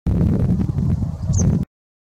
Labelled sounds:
Eastern Yellow Wagtail (Motacilla tschutschensis)
- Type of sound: call
- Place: Prestwick Carr, Northumberland, England, United Kingdom
- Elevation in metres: 50
- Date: 2019-12-15 11:30